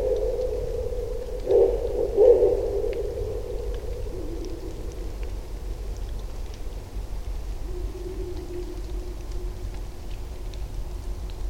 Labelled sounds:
Ural Owl (Strix uralensis)
- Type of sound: song